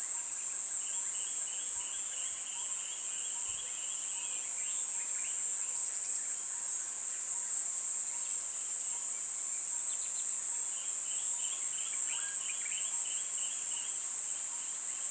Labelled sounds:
Sharpe's Apalis (Apalis sharpii)
- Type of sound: song
- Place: Mont Béro, Guinea
- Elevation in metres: 1000
- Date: 2022-03-14 08:00